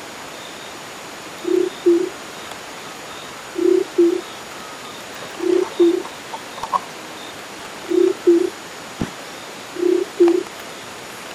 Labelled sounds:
Nacunda Nighthawk (Chordeiles nacunda)
- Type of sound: song